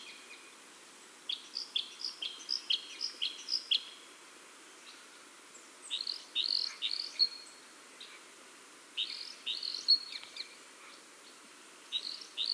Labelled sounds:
Red Crossbill (Loxia curvirostra)